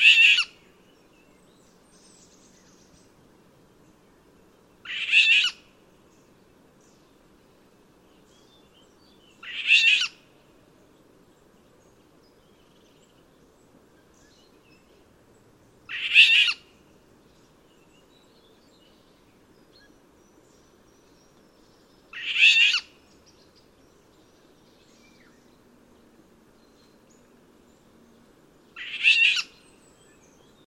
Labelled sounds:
Eurasian Golden Oriole (Oriolus oriolus)
- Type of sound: call